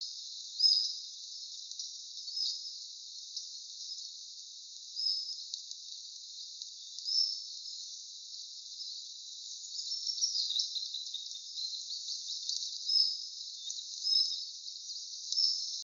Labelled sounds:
Collared Flycatcher (Ficedula albicollis)
- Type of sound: call
- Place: Germignaga, Provincia di Varese, Lombardia, Italy
- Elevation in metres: 220
- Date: 2017-04-27 10:00
- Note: At least two males calling, in the recording one of them